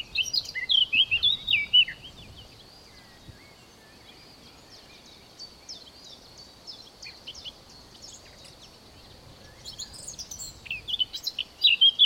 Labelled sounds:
Eurasian Blackcap (Sylvia atricapilla)
- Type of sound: song